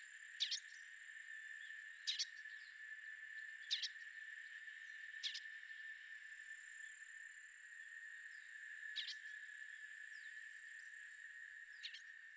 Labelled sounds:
White-throated Towhee (Melozone albicollis)
- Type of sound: call
- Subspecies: albicollis
- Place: Oaxaca, San Augustin Etla, terreno de Golf, Mexico
- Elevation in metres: 1700
- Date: 2020-05-11 20:00